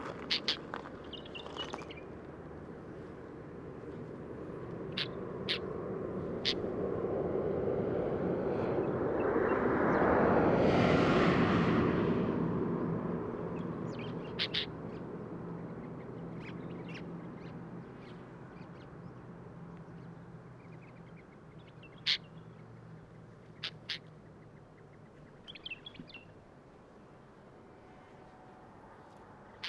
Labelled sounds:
Red-tailed Wheatear (Oenanthe chrysopygia)
- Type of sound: call
- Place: Masafi, Ras al Khaimah, United Arab Emirates
- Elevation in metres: 500
- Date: 2022-10-27 08:00